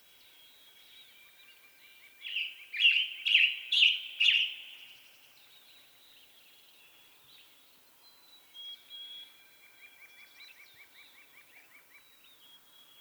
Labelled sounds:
Western Tanager (Piranga ludoviciana)
- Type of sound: song